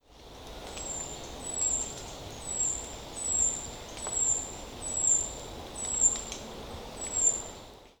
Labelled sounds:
Eurasian Treecreeper (Certhia familiaris)
- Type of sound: call
- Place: Laval-sur-Luzège, Corrèze, Nouvelle-Aquitaine, France
- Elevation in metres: 500
- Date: 2020-08-16 12:00